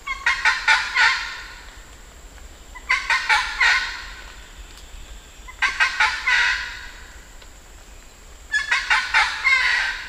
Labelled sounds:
Red-throated Caracara (Ibycter americanus)
- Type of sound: call